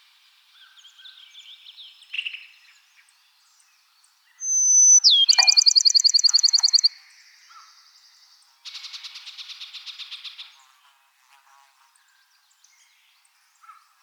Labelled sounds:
Bachman's Sparrow (Peucaea aestivalis)
- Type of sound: song